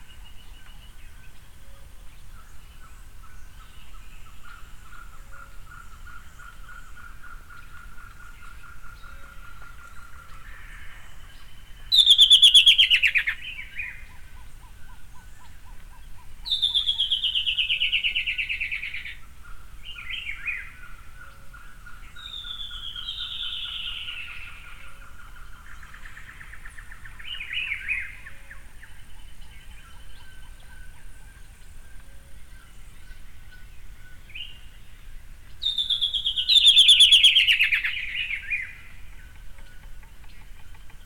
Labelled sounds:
White-bellied Antbird (Myrmeciza longipes)
- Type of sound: song